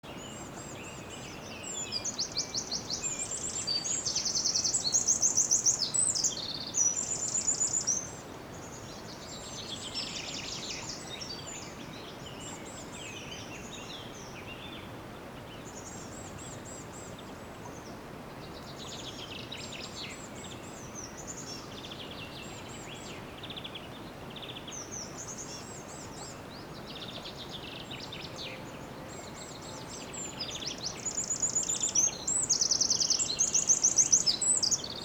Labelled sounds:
Eurasian Wren (Troglodytes troglodytes)
- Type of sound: song
- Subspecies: hyrcanus
- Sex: male
- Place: Sym, Astara, Azerbaijan
- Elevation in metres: 500
- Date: 2019-04-17 18:00